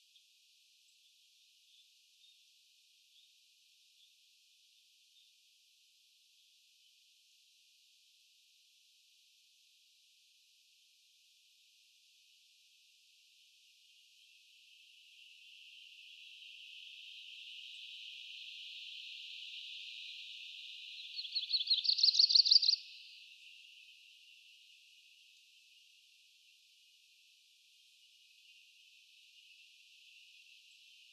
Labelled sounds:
Audubon's Warbler (Setophaga auduboni)
- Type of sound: song